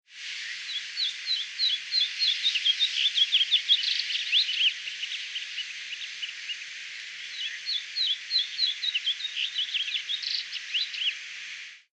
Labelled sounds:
Olive-crowned Yellowthroat (Geothlypis semiflava)
- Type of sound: song
- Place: El Tigre fields near La Selva bioloigical station, Heredia, Costa Rica
- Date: 2010-03-15 08:00